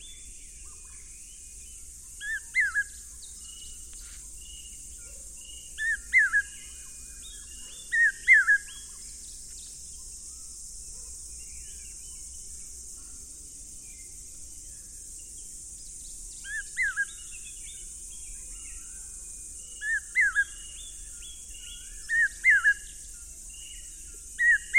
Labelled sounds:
Common Hawk-Cuckoo (Hierococcyx varius)
- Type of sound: call